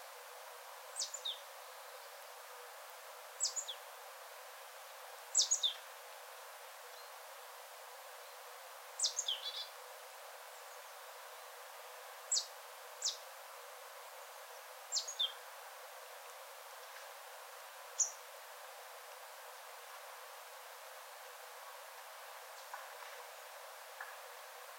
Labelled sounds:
Marsh Tit (Poecile palustris)
- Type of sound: call